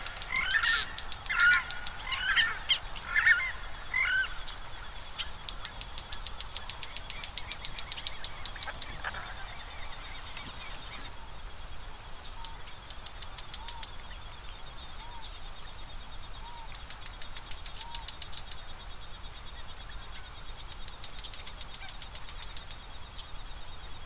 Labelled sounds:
Wren-like Rushbird (Phleocryptes melanops)
- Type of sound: song
- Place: Taim area, Rio Grande do Sul, Brazil
- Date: 2005-08-07 12:00
- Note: ID certainty 100%. (Archiv. tape 381 side B track 37 seq. B)